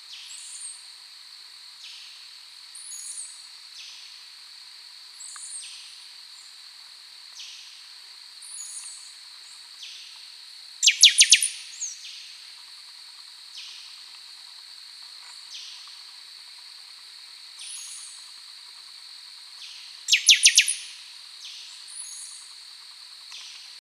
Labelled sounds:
Buffy-fronted Seedeater (Sporophila frontalis)
- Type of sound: song